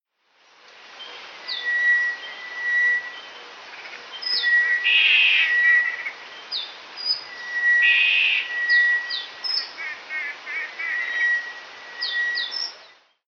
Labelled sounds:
Tropical Boubou (Laniarius major)
- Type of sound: duet, song
- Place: Rusitu Forest, adjacent to Rusitu River, nr Chipinge, Manica Province, Zimbabwe
- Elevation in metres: 380
- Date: 1993-01-12 08:30
- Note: A pair of birds singing in duet from riparian forest. Original recording analogue; converted to digital. Recording modified slightly, using high pass and low pass filtering, as well as slight amplification